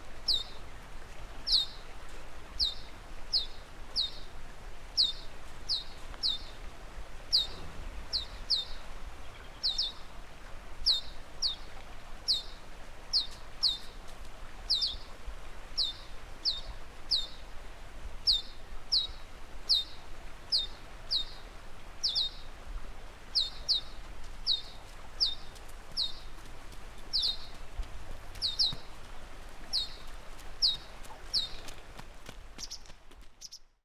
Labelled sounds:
White Wagtail (Motacilla alba)
- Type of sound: call